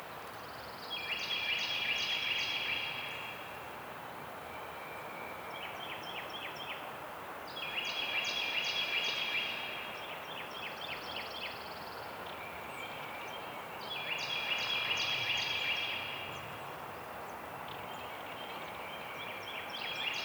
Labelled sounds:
Carolina Wren (Thryothorus ludovicianus)
- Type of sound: song
- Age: adult
- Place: Lake Arrowhead, Page County, Virginia, United States
- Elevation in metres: 340
- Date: 2024-04-10 07:55